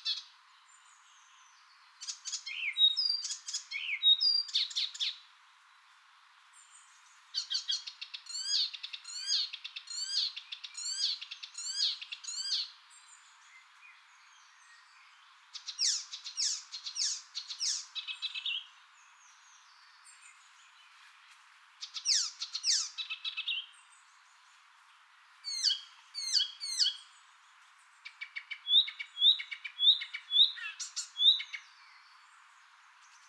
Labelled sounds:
Icterine Warbler (Hippolais icterina)
- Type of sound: song